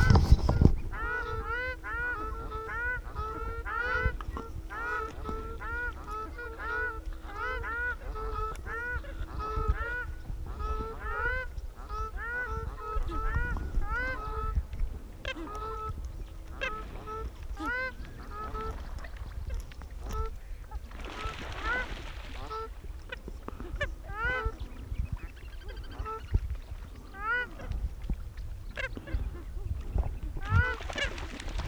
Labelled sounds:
South African Shelduck (Tadorna cana)
- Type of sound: call